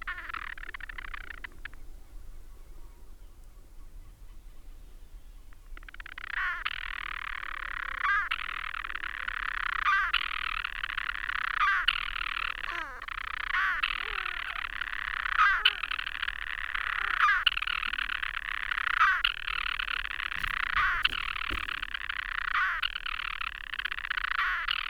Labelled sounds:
European Storm Petrel (Hydrobates pelagicus)
- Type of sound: song